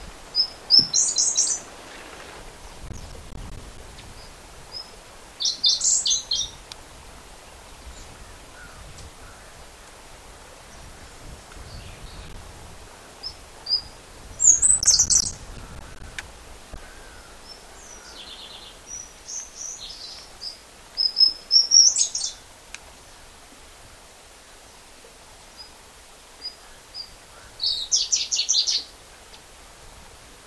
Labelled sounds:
Indian Blue Robin (Larvivora brunnea)
- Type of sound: song
- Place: Horton Plains, Sri Lanka
- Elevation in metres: 2100
- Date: 2014-12-13 10:00